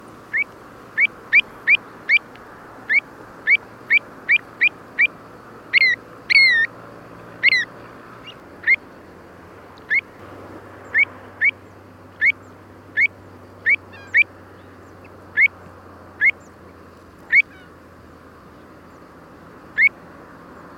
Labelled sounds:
Pied Avocet (Recurvirostra avosetta)
- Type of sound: call, song
- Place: Arles, Bouches-du-Rhône, Provence-Alpes-Côte d'Azur, France
- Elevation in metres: 0
- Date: 2015-08-21 14:00